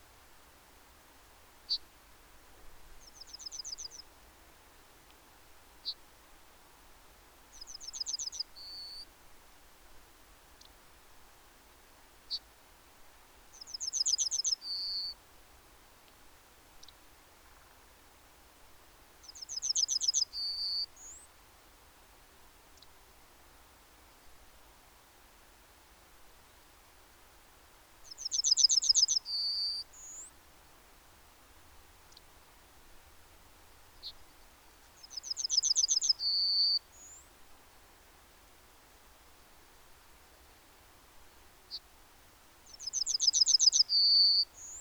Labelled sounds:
Yellowhammer (Emberiza citrinella)